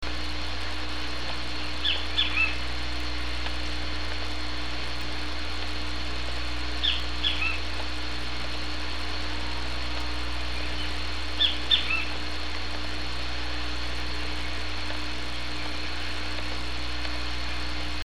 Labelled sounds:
Great Kiskadee (Pitangus sulphuratus)
- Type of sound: song
- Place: Praia do Gamela, Sirinhaém, Pernambuco, Brazil
- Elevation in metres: 0
- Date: 2003-08-24 9:00